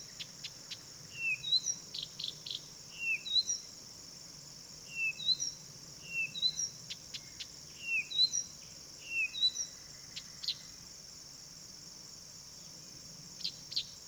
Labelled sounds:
Blyth's Reed Warbler (Acrocephalus dumetorum)
- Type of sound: song